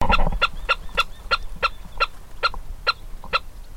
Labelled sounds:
Spotless Crake (Zapornia tabuensis)
- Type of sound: call
- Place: nr Lake Habbema, Snow Mountains, Papua, Indonesia
- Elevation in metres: 2800
- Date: 2017-10-12 11:00